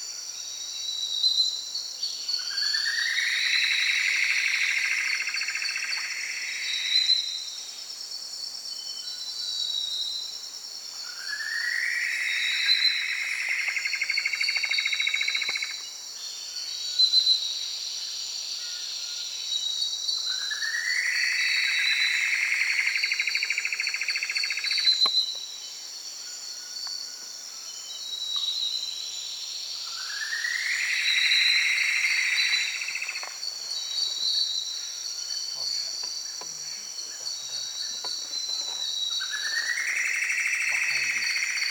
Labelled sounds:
Plumbeous Antbird (Myrmelastes hyperythrus)
- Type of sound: call